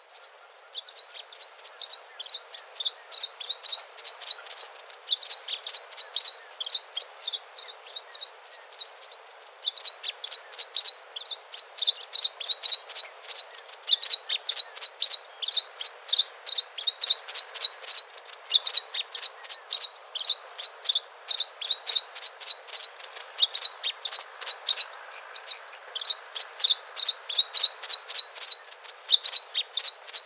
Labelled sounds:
Glossy Flowerpiercer (Diglossa lafresnayii)
- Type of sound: song
- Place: Reserva Yanacocha, Pichincha, Ecuador
- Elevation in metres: 3500
- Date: 2001-04-20 17:00